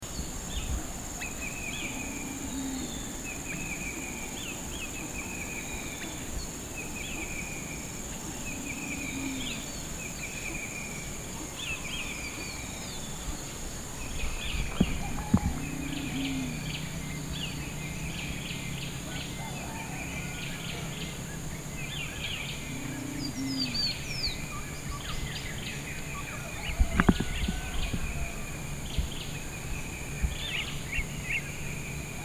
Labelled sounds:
Green Imperial Pigeon (Ducula aenea)
- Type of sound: song
- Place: Sukau, Lower Kinabatangan River, Sabah, Borneo, Malaysia
- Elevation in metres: 10
- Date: 2022-06-01 06:00